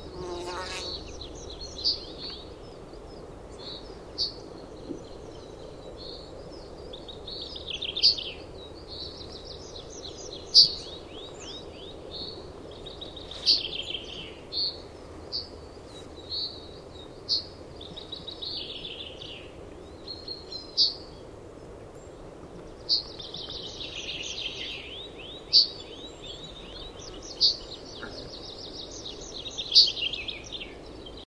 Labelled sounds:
Yellowhammer (Emberiza citrinella)
- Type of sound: call